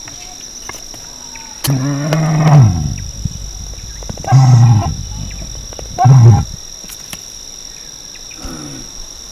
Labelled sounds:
Dwarf Cassowary (Casuarius bennetti)
- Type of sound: alarm call
- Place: Berema, Milne Bay Province, Papua New Guinea
- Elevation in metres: 600
- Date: 2019-09-19 08:00
- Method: field recording, in the hand
- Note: Pet dwarf cassowary kept in pen in village. When this sound was made, it bowed its head and clapped its bill